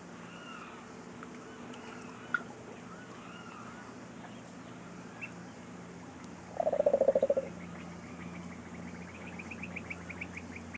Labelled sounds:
Stripe-backed Bittern (Ixobrychus involucris)
- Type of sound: growl